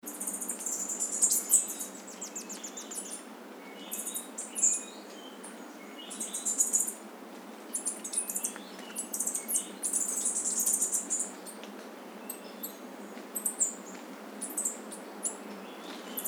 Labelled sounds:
Spangle-cheeked Tanager (Tangara dowii)
- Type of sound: call, song
- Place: Las Cataratas Lodge, Copey, Dota, Provincia de Cartago, Costa Rica
- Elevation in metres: 2800
- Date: 2019-07-26 16:30
- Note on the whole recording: A flock ( 5~6 birds) foraging in a mulberry tree (Morus)